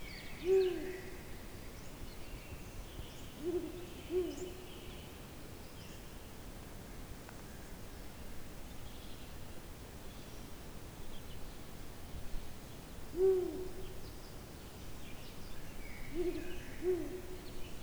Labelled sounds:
Ural Owl (Strix uralensis)
- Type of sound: song
- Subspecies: macroura
- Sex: male
- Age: adult
- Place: Miskolc, Miskolci, Borsod-Abaúj-Zemplén, Hungary
- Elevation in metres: 750
- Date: 2014-04-05 18:40
- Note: Not modified. Edge of mature deciduous forest. Same bird as on XC861834